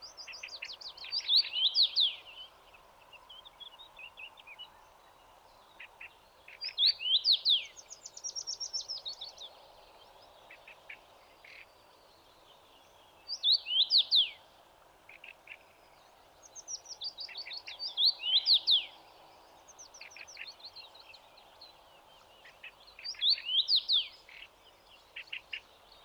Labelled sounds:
Common Rosefinch (Carpodacus erythrinus)
- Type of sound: song